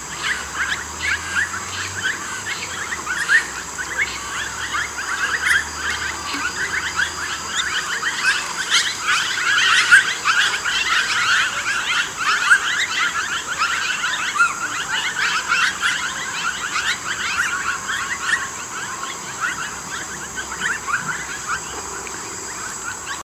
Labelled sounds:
Crested Oropendola (Psarocolius decumanus)
- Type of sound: call